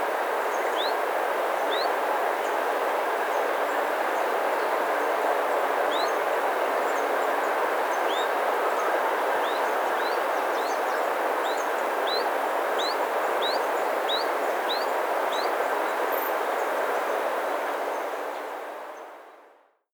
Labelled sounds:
Sickle-winged Guan (Chamaepetes goudotii)
- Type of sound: alarm call, call
- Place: Ibague, Tolima, Corregimiento de Juntas, Reserva Forestal El Palmar, Colombia
- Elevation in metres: 2600
- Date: 2020-08-27 09:00
- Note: probably same as XC586438